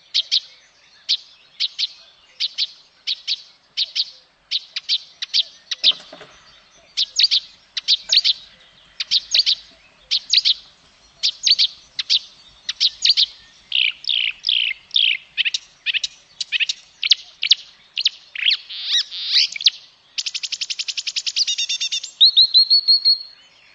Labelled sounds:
Marsh Warbler (Acrocephalus palustris)
- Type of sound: song